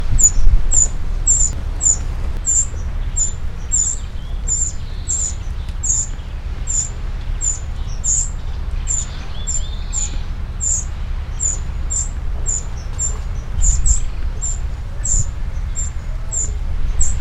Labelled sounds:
Eurasian Wren (Troglodytes troglodytes)
- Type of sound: begging call, call
- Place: Arrondissement d'Avranches (near Granville), Manche, Normandie, France
- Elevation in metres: 10
- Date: 2023-07-18 10:00